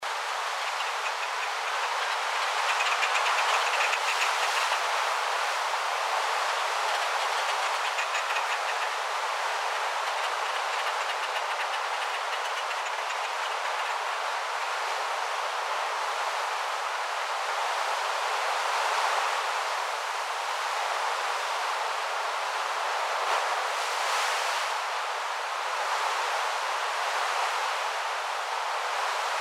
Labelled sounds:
Inca Tern (Larosterna inca)
- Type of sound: call
- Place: Pucusana, Lima, Peru
- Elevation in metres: 0
- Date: 2009-07-26 12:45
- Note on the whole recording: Perched pair (within group of five) on sea cliffs vocalizing, bleats perhaps in part prompted by vulture flying by